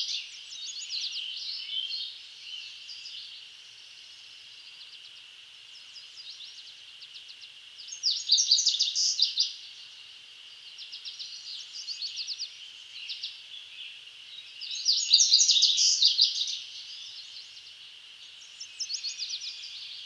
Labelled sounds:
Lazuli Bunting (Passerina amoena)
- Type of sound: song